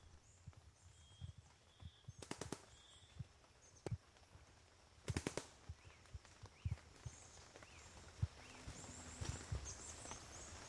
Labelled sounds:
Long-wattled Umbrellabird (Cephalopterus penduliger)
- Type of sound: call, wing claps and booming calls
- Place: Esmeraldas: Reserva Jatun Sacha de Bilsa, Ecuador
- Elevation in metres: 550
- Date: 2009-10-02 5:58